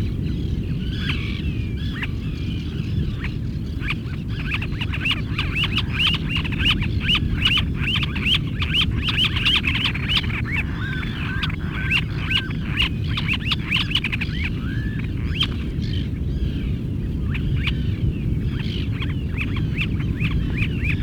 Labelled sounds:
Semipalmated Plover (Charadrius semipalmatus)
- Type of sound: call